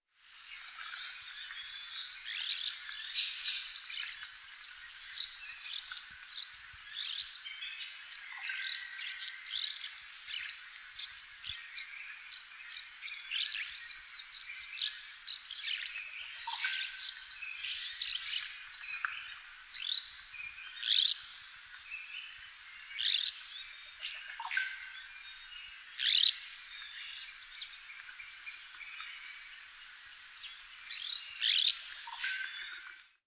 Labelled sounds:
Pale-footed Swallow (Orochelidon flavipes)
- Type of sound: call
- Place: Villa Rica-Oxapampa road, Pasco, Peru
- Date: 2008-08-03 07:00
- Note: ID certainty 100%. (Archiv. tape 536 side A track 91 seq. A)